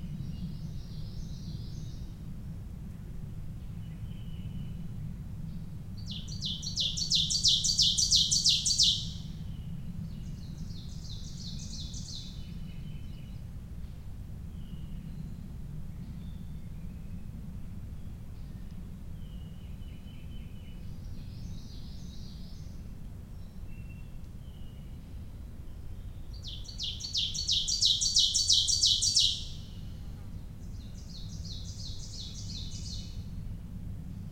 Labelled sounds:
Ovenbird (Seiurus aurocapilla)
- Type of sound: song